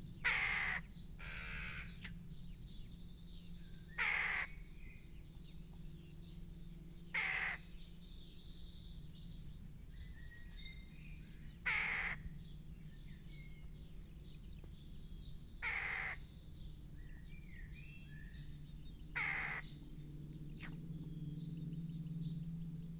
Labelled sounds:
Western Jackdaw (Coloeus monedula)
- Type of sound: call